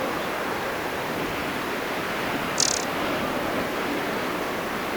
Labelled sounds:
Eurasian Wren (Troglodytes troglodytes)
- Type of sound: call
- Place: Estaca de Bares, A Coruña, Galicia, Spain
- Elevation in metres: 30
- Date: 2020-10-12 12:00